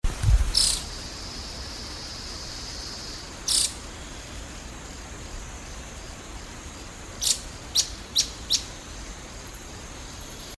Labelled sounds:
Spotted Antbird (Hylophylax naevioides)
- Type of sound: alarm call, call
- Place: Arenal Observatory Lodge, Fortuna, Costa Rica
- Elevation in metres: 750
- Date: 2016-07-26 10:30